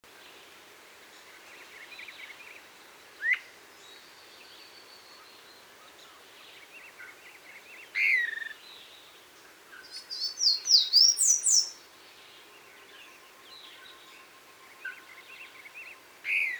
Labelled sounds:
Swainson's Flycatcher (Myiarchus swainsoni)
- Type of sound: call, song
- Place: Estrada da Graciosa, Paraná state, Brazil
- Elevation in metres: 850
- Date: 2002-12-02 09:07
- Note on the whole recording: montane forest - I was doubtful whether the vocalization at 36 secs was also by the Myiarchus until I heard Rosendo Fraga's XC49426